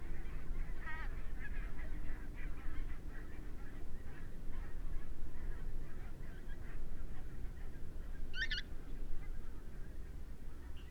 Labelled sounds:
Pink-footed Goose (Anser brachyrhynchus)
- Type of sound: call, flight call
- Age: adult
- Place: Ruthwell, Dumfries and Galloway, Scotland, United Kingdom
- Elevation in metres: 10
- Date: 2022-02-03 08:03
- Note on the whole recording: Pink-footed goose call ... dpa 4060s in parabolic to MixPre3 ... not edited ... background noise